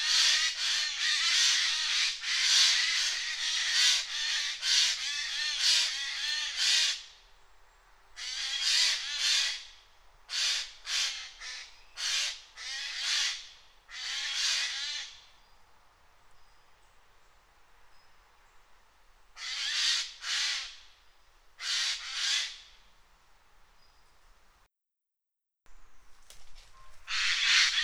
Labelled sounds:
Eurasian Jay (Garrulus glandarius)
- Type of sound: call